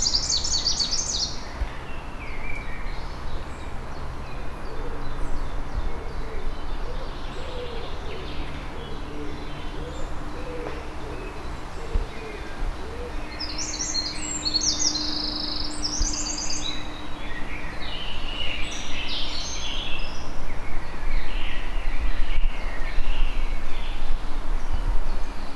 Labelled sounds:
Greenish Warbler (Phylloscopus trochiloides)